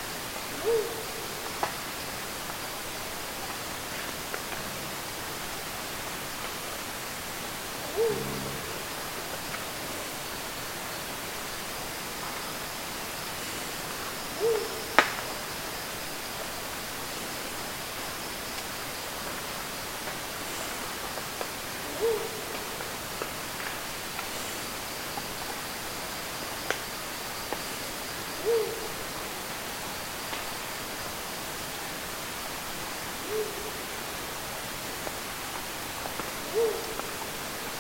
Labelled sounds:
African Wood Owl (Strix woodfordii)
- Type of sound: call